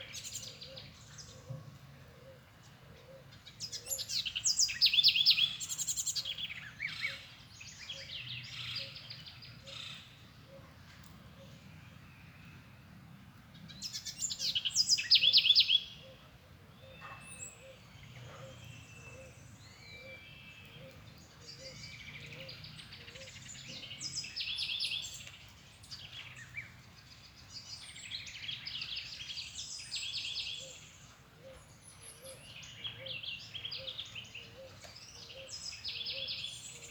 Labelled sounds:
House Wren (Troglodytes aedon)
- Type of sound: song, subsong
- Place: Parque de Multicentro, Cali, Valle del Cauca, Colombia
- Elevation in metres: 1000
- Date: 2020-04-11 07:00